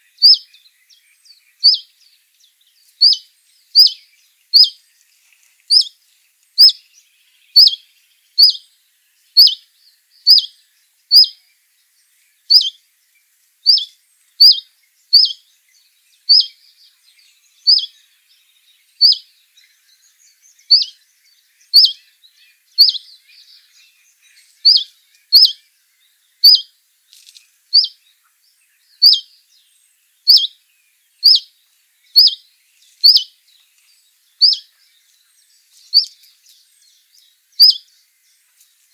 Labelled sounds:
Common Chiffchaff (Phylloscopus collybita)
- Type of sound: tseeo call and song